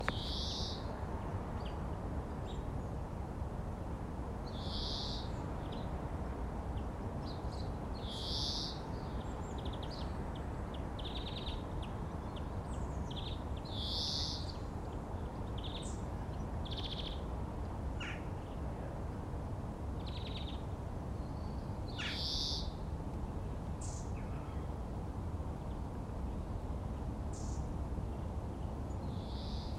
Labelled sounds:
European Greenfinch (Chloris chloris)
- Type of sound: call
- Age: adult
- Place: Ireland (near Cork), Cork City, County Cork, Ireland
- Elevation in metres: 30
- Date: 2021-01-25 10:00
- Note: iPhone recording